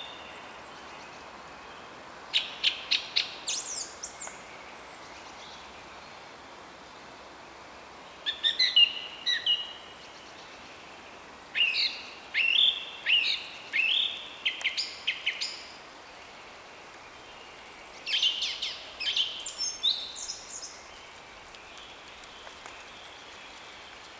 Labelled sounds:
Song Thrush (Turdus philomelos)
- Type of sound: song